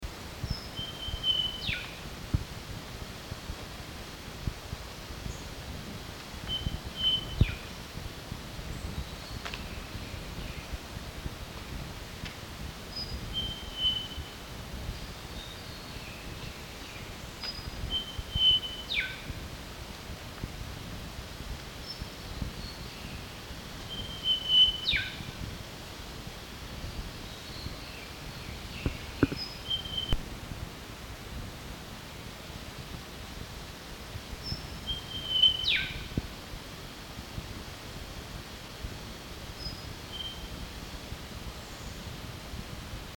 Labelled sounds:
Mangrove Whistler (Pachycephala cinerea)
- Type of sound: song
- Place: St. Pauls National Park, Palawan, Philippines
- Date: 1994-01-03
- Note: Bird singing. Often called P. cinerea